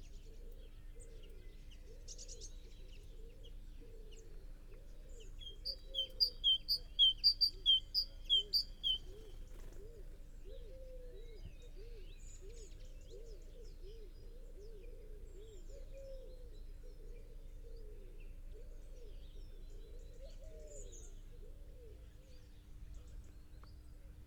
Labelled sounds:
Great Tit (Parus major)
- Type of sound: call